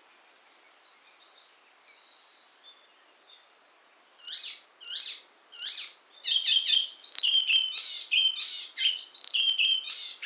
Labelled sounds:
Icterine Warbler (Hippolais icterina)